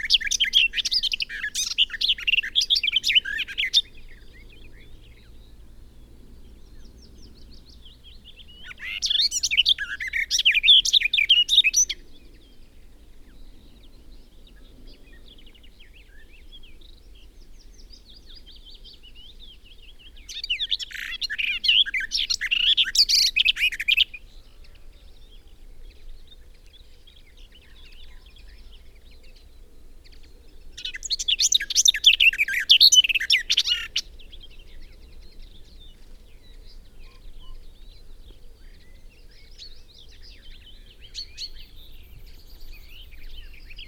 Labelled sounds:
Garden Warbler (Sylvia borin)
- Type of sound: song